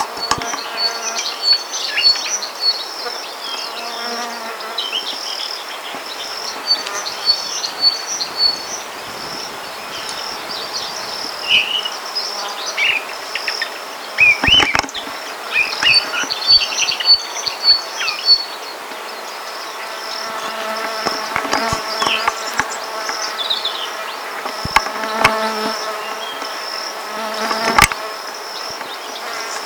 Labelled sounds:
Forest Wagtail (Dendronanthus indicus)